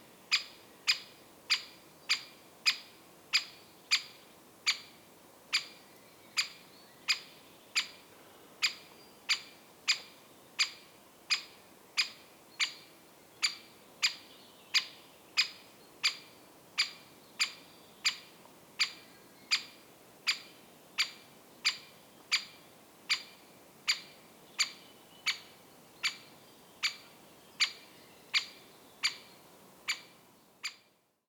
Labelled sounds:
Great Spotted Woodpecker (Dendrocopos major)
- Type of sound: call
- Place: Gmina Wyry (near Wyry), Powiat mikołowski, Śląskie, Poland
- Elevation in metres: 260
- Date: 2021-04-24 19:30